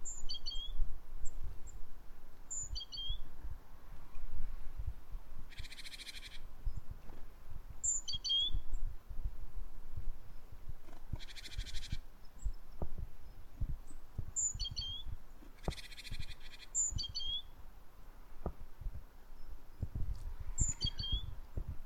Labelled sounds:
Great Tit (Parus major)
- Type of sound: call